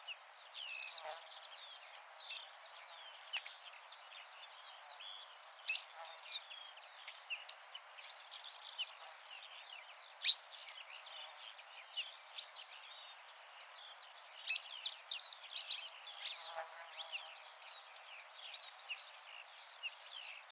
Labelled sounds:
Western Yellow Wagtail (Motacilla flava)
- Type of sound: call